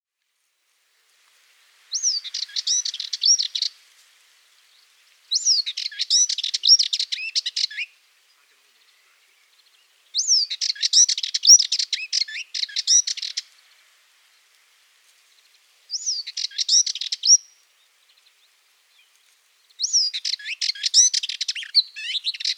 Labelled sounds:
Sardinian Warbler (Curruca melanocephala)
- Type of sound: song
- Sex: male
- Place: Comarca Metropolitana de Sevilla (near La Puebla del Río), Sevilla, Andalucía, Spain
- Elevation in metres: 20
- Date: 2019-04-09 12:00